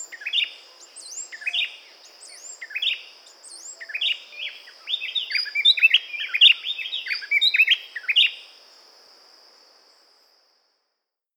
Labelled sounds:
Grey-breasted Wood Wren (Henicorhina leucophrys)
- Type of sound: song
- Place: Minca, Santa Marta Mountains, Magdalena, Colombia
- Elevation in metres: 750
- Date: 2018-12-01 09:30